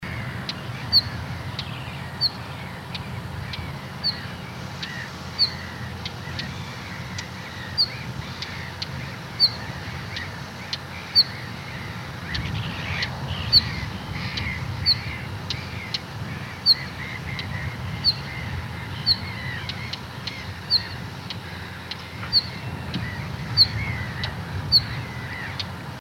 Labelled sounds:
Northern Wheatear (Oenanthe oenanthe)
- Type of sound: call
- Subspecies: oenanthe
- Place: Boden, Sweden
- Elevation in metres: 10
- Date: 1982-06-25
- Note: Ref. tape A 1-8